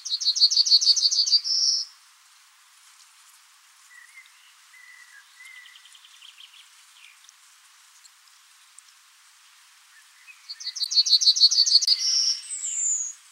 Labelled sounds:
Yellowhammer (Emberiza citrinella)
- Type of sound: song